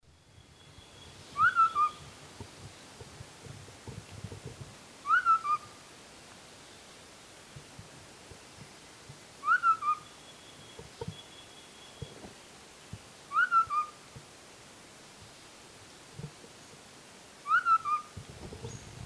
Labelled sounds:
Streak-breasted Scimitar Babbler (Pomatorhinus ruficollis)
- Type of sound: song
- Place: Watertank Trail, Tam Dao, Vietnam
- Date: 2013-03-08 00:00